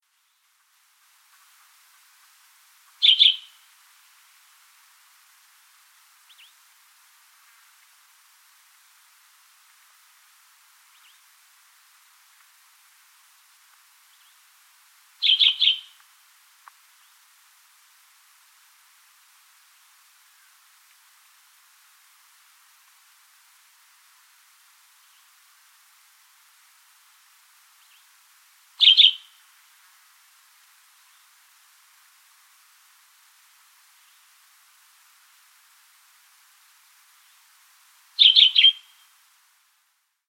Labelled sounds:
Yellow-throated Bush Sparrow (Gymnoris superciliaris)
- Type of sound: song
- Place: Sibuya Private Reserve, Port Alfred, Western District, Eastern Cape, South Africa
- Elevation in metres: 40
- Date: 2017-06-25 12:50
- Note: Calling from tall tree in rivering bush